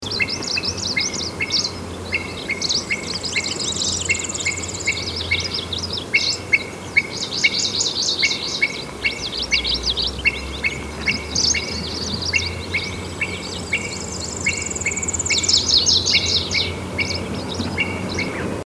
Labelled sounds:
Himalayan Monal (Lophophorus impejanus)
- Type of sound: call
- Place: Sela pass area, Arrunachal Pradesh, India
- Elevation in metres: 4000
- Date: 2019-04-25 05:30
- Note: Male calling with single notes from far below (a spot it flew off to)